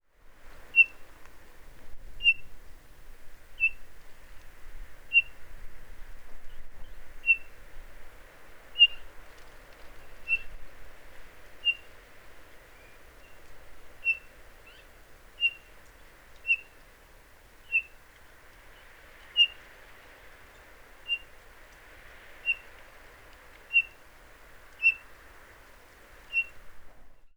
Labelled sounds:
Townsend's Solitaire (Myadestes townsendi)
- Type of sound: call
- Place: Corn Creek, Clark, Nevada, United States
- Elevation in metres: 900
- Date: 2023-01-19 09:02